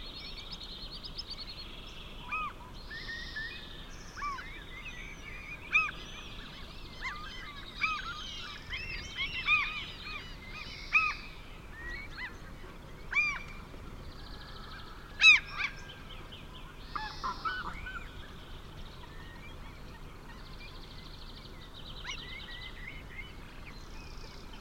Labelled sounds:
Common Sandpiper (Actitis hypoleucos)